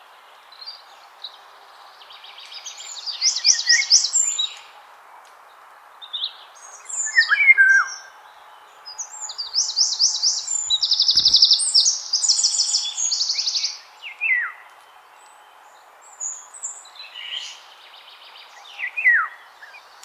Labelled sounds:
Eurasian Golden Oriole (Oriolus oriolus)